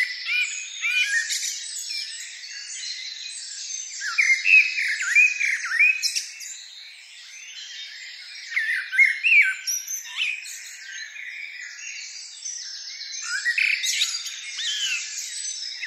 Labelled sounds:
Common Blackbird (Turdus merula)
- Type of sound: song